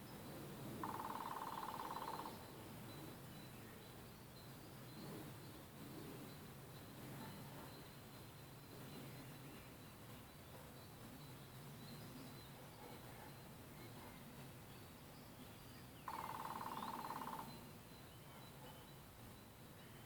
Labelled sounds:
Grey-headed Woodpecker (Picus canus)
- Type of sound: drumming
- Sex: male
- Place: Starnberg, Oberbayern, Bayern, Germany
- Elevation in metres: 600
- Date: 2018-03-26 17:00
- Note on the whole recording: Same individual as XC407641, XC407642 and XC407643